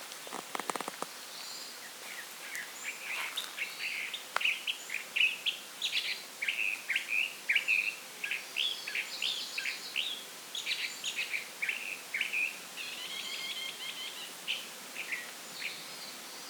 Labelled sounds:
California Thrasher (Toxostoma redivivum)
- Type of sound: song
- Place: Santa Margarita Ecological Reserve, Riverside County, United States
- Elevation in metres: 200
- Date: 2016-03-14 14:30
- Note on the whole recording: Counter-singing with second individual not on recording. High pass filter (1000hZ, 6dB roll off). Amplified (25dB)